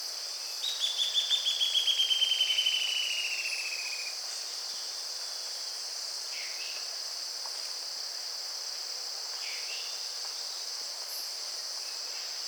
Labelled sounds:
Inambari Woodcreeper (Lepidocolaptes fatimalimae)
- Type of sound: song
- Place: Reserva Natural Palmarí, Rio Javarí, AM, Brazil
- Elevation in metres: 80
- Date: 2020-10-12 10:30